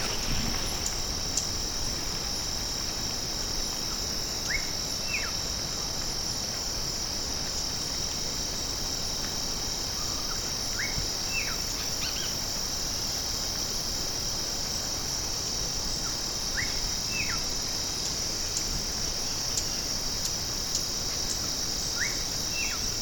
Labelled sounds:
Bismarck Whistler (Pachycephala citreogaster)
- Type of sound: song
- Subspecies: citreogaster
- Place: Lakamala, Limbin Rd., New Ireland Province, Papua New Guinea
- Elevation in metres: 950
- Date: 2014-02-16 07:30
- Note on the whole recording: Common morning to afternon song